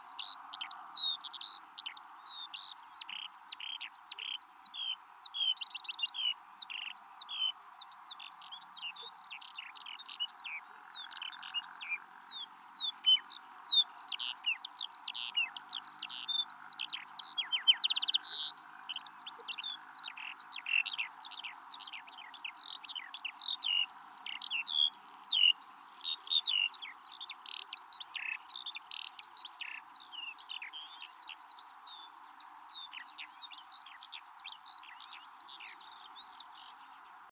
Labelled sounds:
Eurasian Skylark (Alauda arvensis)
- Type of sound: song